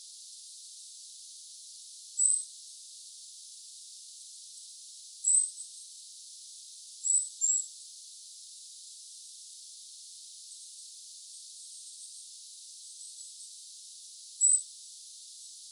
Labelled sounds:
Goldcrest (Regulus regulus)
- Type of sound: call